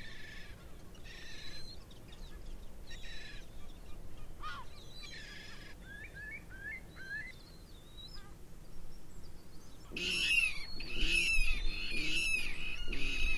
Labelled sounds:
Water Rail (Rallus aquaticus)
- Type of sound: call